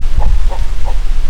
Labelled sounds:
Bare-throated Tiger Heron (Tigrisoma mexicanum)
- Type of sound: call
- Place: Spanish Lookout, Cayo District, Belize
- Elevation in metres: 110
- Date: 2023-04-24 16:54
- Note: part of a series of calls spoiled by wind, bird perched in tree